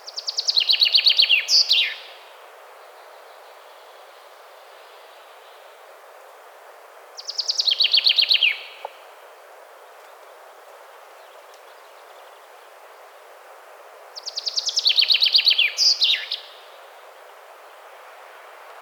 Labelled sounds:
Common Chaffinch (Fringilla coelebs)
- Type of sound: song